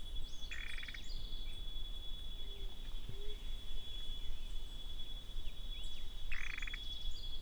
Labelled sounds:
Ochre-faced Tody-Flycatcher (Poecilotriccus plumbeiceps)
- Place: Santa Rufina, La Caldera, Salta, Argentina
- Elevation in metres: 1500
- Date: 2022-12-23 09:00